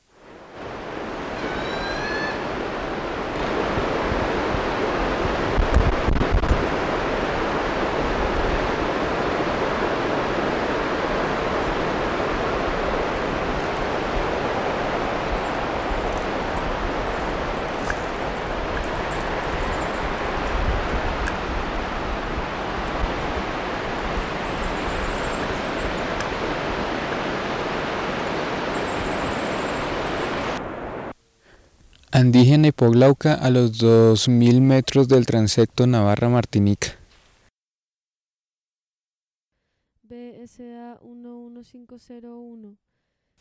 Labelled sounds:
Grey-breasted Mountain Toucan (Andigena hypoglauca)
- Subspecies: hypoglauca